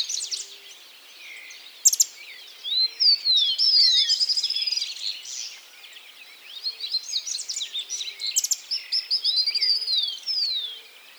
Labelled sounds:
White-bellied Tyrannulet (Serpophaga munda)
- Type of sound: song